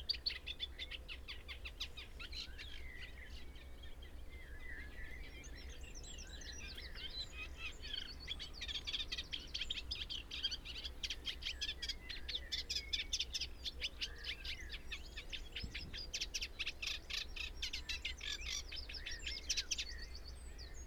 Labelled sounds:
Eurasian Reed Warbler (Acrocephalus scirpaceus)
- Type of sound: song